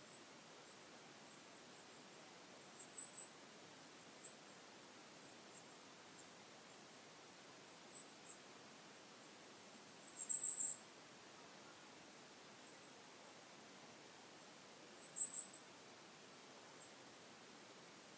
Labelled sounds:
Goldcrest (Regulus regulus)
- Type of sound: call